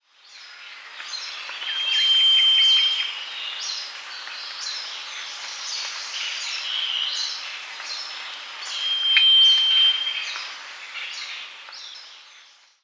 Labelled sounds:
Green Cochoa (Cochoa viridis)
- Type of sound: song
- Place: KM34.5 Ridge Fork, Doi Inthanon National Park, Thailand
- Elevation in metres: 1600
- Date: 2021-03-25 06:34